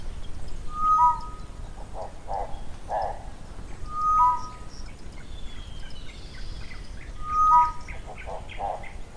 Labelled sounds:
Tropical Boubou (Laniarius major)
- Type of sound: song
- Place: The Salient, Aberdares, Nyeri, Kenya
- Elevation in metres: 2100
- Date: 2017-10-22 12:30